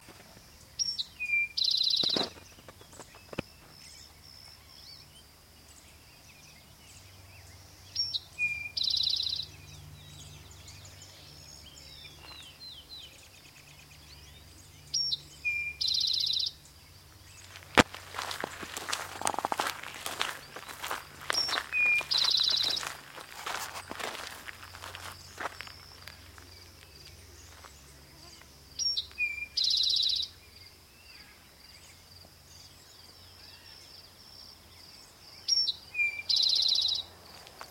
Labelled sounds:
Eastern Towhee (Pipilo erythrophthalmus)
- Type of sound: song
- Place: Cavan-Monaghan (near Cavan), Peterborough County, Ontario, Canada
- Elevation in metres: 320
- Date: 2015-06-08 20:00
- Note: Singing from top of roadside cedar directly above head. Overgrown farm field with cedar and shrubs